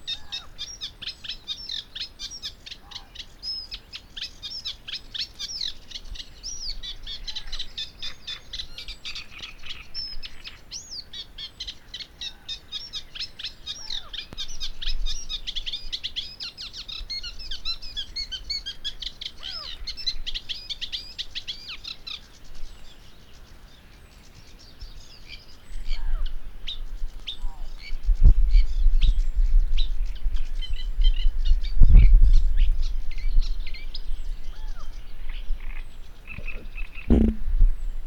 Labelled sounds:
Eurasian Reed Warbler (Acrocephalus scirpaceus)
- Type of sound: song